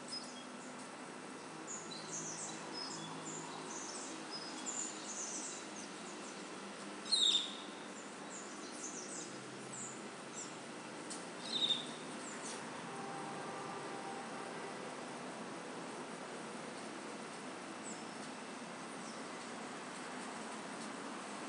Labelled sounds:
Boat-billed Flycatcher (Megarynchus pitangua)
- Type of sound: call